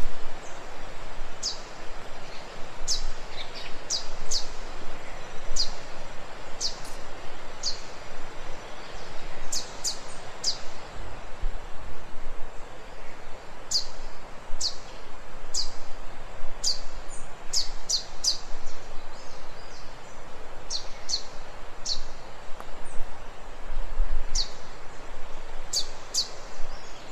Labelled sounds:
Chestnut-capped Warbler (Basileuterus delattrii)
- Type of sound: call